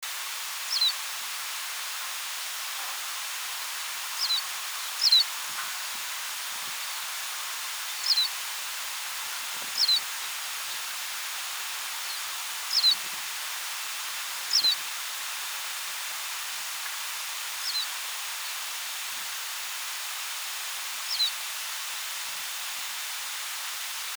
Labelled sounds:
Berthelot's Pipit (Anthus berthelotii)
- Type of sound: call, calls (probable juvenile)
- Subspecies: berthelotii
- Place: Cortijo, Fuerteventura, Spain
- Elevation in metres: 60
- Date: 2008-03-04